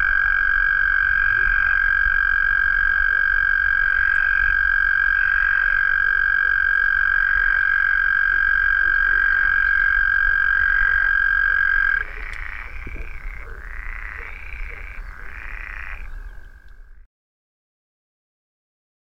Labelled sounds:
European mole cricket (Gryllotalpa gryllotalpa)